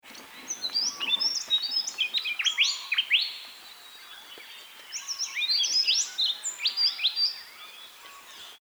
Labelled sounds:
Speckled Warbler (Pyrrholaemus sagittatus)
- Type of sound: song
- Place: Capertee Valley, NSW, Australia
- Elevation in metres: 400
- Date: 2016-10-30 09:00
- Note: Pair feeding together, mostly on ground